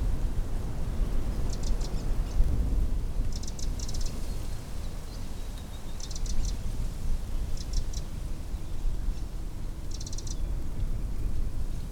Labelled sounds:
Eurasian Wren (Troglodytes troglodytes)
- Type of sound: call